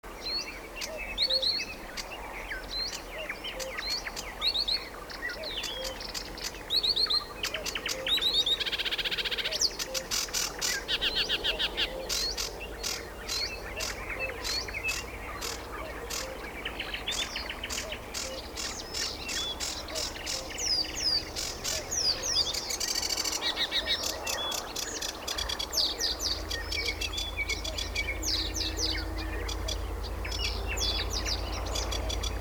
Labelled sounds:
Sedge Warbler (Acrocephalus schoenobaenus)
- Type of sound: song
- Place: Poretskiy rayon, Chuvashia, Russian Federation
- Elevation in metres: 80
- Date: 2016-05-17 01:00